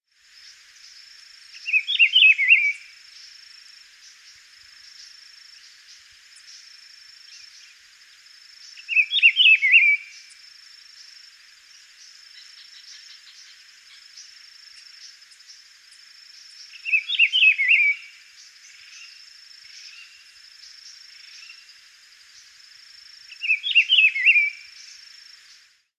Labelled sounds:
Rufous-browed Peppershrike (Cyclarhis gujanensis)
- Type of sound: song
- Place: Villa Rica Coffee plantations, Pasco, Peru
- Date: 2008-08-02 15:30
- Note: ID certainty 100%. (Archiv. tape 536 side A track 33 seq. A)